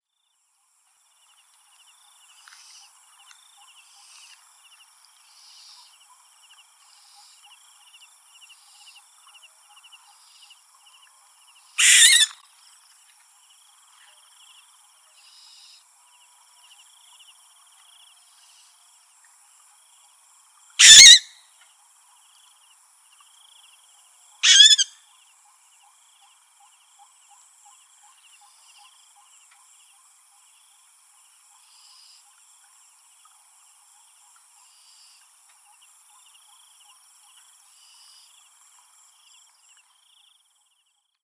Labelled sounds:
Eastern Barn Owl (Tyto javanica)
- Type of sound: alarm call
- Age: adult, juvenile
- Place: Sekinchan, Selangor, Malaysia
- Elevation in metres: 10
- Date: 2023-11-10 06:00
- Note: 11,20,24second is adult flight call (alarm). other deep voice is juv. inside the "owl house" paddy fields area